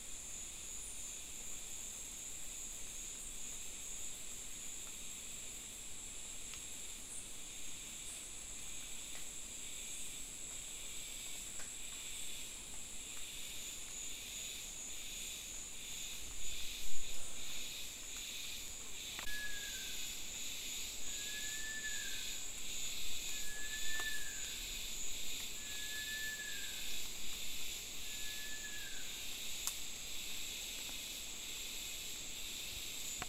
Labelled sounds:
Long-billed Woodcreeper (Nasica longirostris)
- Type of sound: song